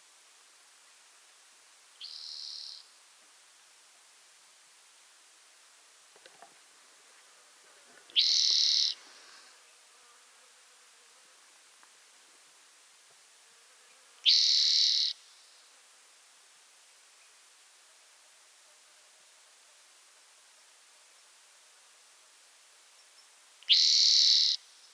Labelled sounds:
Spotted Towhee (Pipilo maculatus)
- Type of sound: song